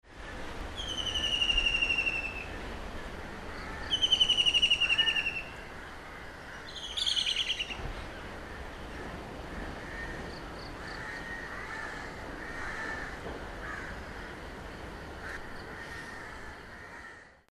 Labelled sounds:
White-throated Kingfisher (Halcyon smyrnensis)
- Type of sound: call
- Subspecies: fusca
- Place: Odayam, Varkala, Kerala, India
- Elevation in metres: 0